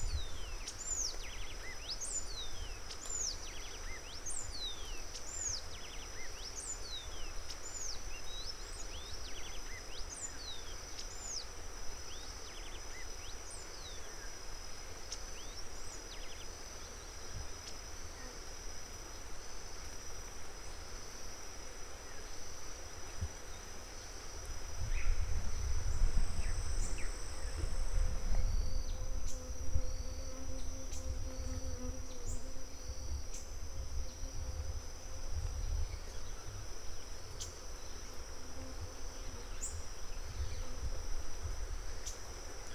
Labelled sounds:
Black-goggled Tanager (Trichothraupis melanops)
- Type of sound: song